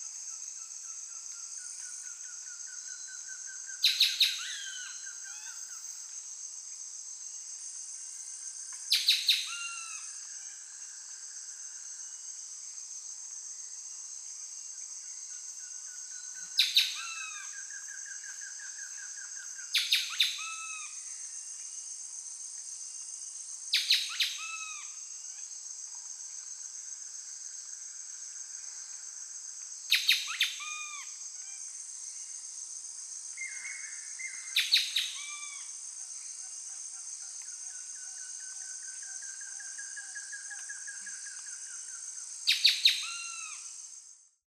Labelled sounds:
Elegant Woodcreeper (Xiphorhynchus elegans)
- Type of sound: song